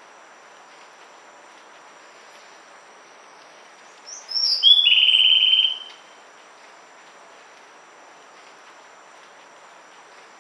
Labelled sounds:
White-breasted Wood Wren (Henicorhina leucosticta)
- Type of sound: song